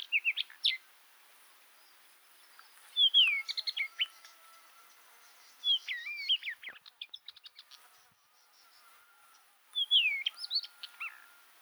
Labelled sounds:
Black Scrub Robin (Cercotrichas podobe)
- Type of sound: song